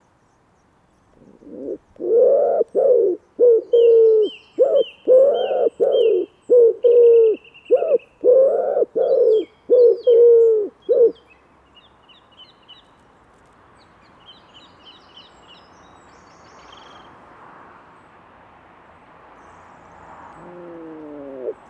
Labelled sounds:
Common Wood Pigeon (Columba palumbus)
- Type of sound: song
- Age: adult
- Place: Newcastle upon Tyne, Tyne and Wear, England, United Kingdom
- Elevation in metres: 90
- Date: 2005-06-12 08:00
- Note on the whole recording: song & nest call; very close, mic placed 20cm from bird; unprocessed